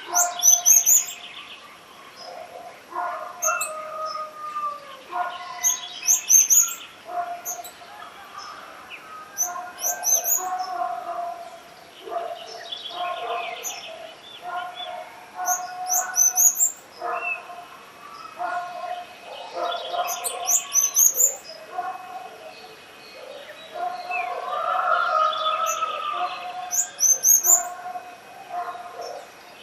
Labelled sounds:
Crowned Slaty Flycatcher (Griseotyrannus aurantioatrocristatus)
- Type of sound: song